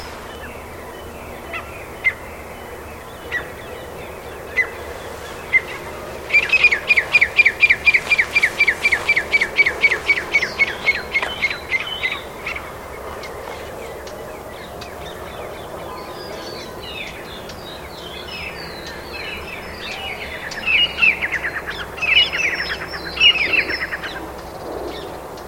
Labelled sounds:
Grey Francolin (Ortygornis pondicerianus)
- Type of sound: call
- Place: Tal Chapar, Rajasthan, India
- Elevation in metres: 300
- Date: 2016-01-12 09:30